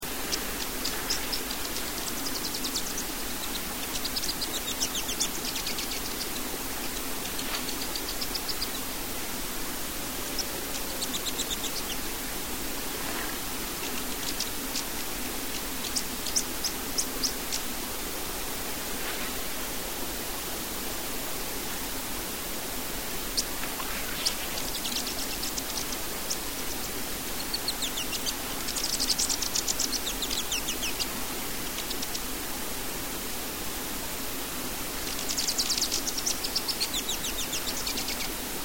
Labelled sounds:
Andean Hillstar (Oreotrochilus estella)
- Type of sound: Calls during chase
- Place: Aguirre - Incachaca; first camp (on the pass), Cochabamba, Bolivia
- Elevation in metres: 3850
- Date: 1994-11-22 7:00
- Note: Three birds flying around together